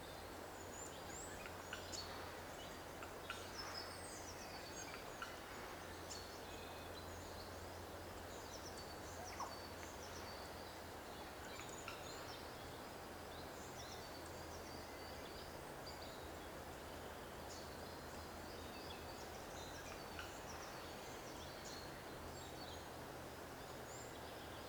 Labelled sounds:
Eurasian Jay (Garrulus glandarius)
- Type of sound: song